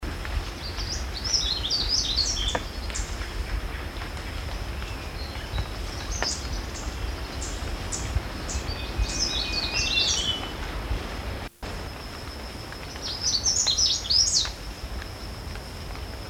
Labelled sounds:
Makira Leaf Warbler (Phylloscopus makirensis)
- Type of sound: song
- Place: Baranaigasi Ridge, Makira, Solomon Islands
- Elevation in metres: 900
- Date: 2006-11-30 07:00
- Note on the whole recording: Barely sounds different from New Guinea relative. Tape ref. B 501-505, 530-553